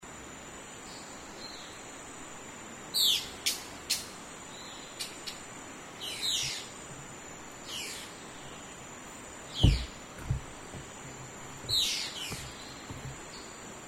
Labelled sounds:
Magdalena Antbird (Sipia palliata)
- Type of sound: alarm call, call, song
- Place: Rio Claro, Doradal, Antioquia, Colombia
- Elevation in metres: 300
- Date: 2011-05-28 07:00
- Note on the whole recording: Couple calling and singing very excited after playback